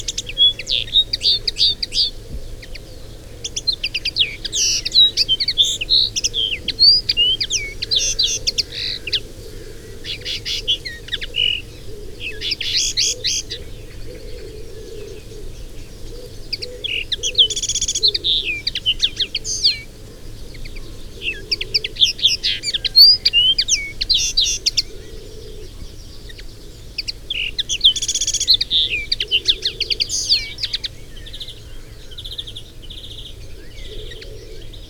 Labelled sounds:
Common Linnet (Linaria cannabina)
- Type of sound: song
- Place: Ryedale District (near Helperthorpe), North Yorkshire, England, United Kingdom
- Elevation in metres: 80
- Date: 2012-07-01 05:30